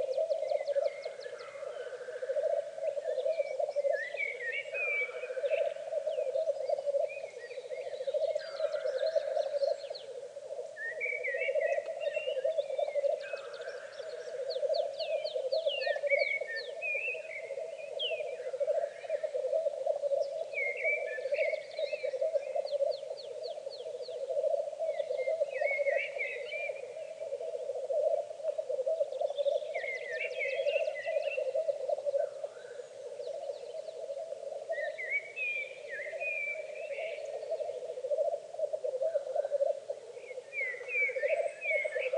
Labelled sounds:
Black Grouse (Lyrurus tetrix)
- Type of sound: song